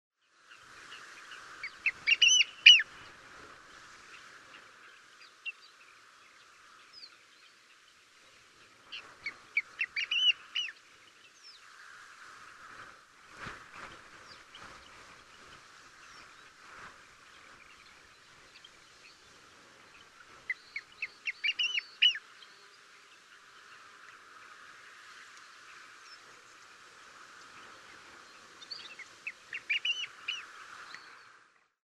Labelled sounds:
Red-winged Francolin (Scleroptila levaillantii)
- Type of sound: song
- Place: Dullstroom area, Mpumalanga, South Africa
- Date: 2013-02-15 08:00